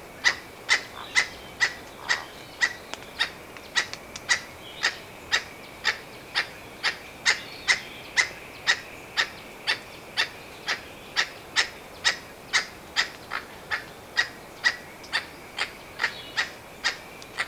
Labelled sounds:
White-throated Toucanet (Aulacorhynchus albivitta)